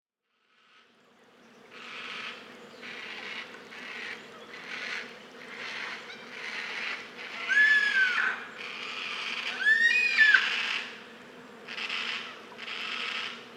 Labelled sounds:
Yellow-tailed Black Cockatoo (Zanda funerea)
- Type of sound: call
- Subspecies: funerea
- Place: Coorongooba campground, Wollemi NP, New South Wales, Australia
- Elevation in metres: 280
- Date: 2019-03-04 08:30